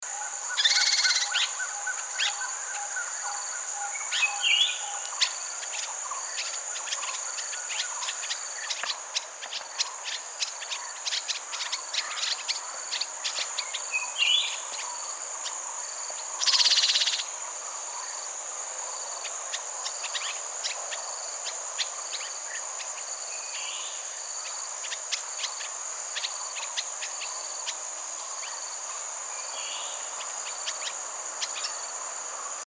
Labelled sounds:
Rufous-bellied Swallow (Cecropis badia)
- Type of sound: call
- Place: Base of Old road to Fraser's Hill. The Gap, Pahang, Malaysia
- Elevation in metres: 900
- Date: 2016-08-29 18:30